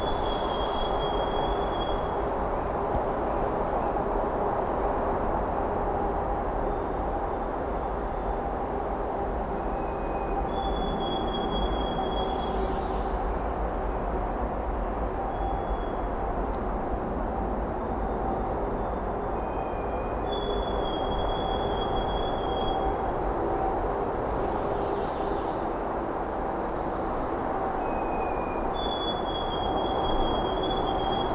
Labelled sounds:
White-throated Sparrow (Zonotrichia albicollis)
- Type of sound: song